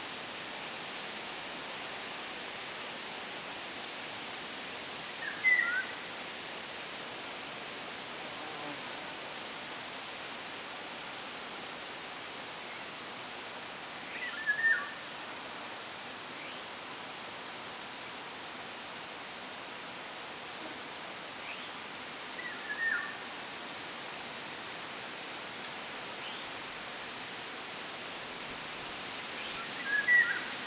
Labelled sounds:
Eurasian Golden Oriole (Oriolus oriolus)
- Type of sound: song